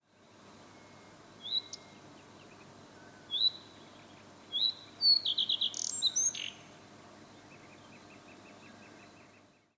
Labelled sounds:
Common Redstart (Phoenicurus phoenicurus)
- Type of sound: call, song
- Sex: male
- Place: Barjac, Gard, Occitanie, France
- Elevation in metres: 170
- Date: 2020-05-23 06:30